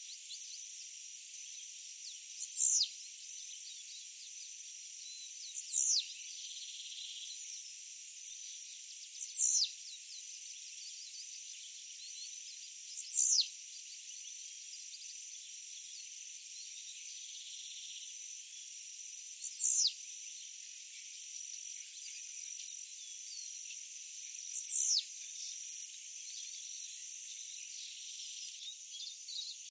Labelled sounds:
Blue-black Grassquit (Volatinia jacarina)
- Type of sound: song